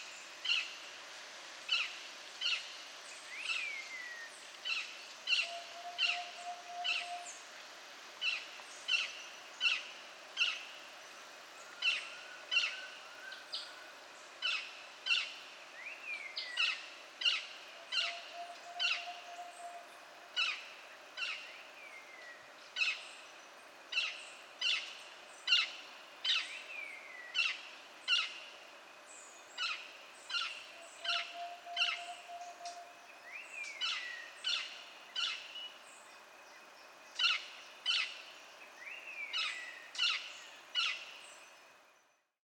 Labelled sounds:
Dusky Parrot (Pionus fuscus)